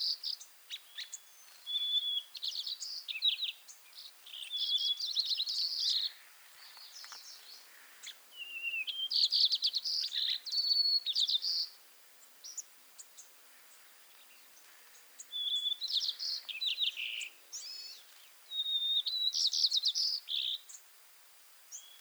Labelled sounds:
White-crowned Sparrow (Zonotrichia leucophrys)
- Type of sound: song